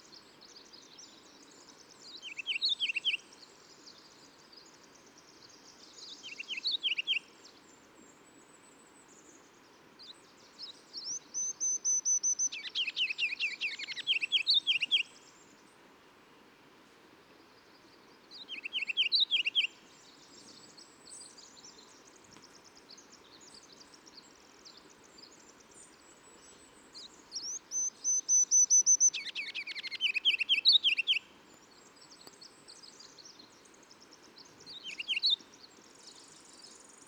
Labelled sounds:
Ruby-crowned Kinglet (Corthylio calendula)
- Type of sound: song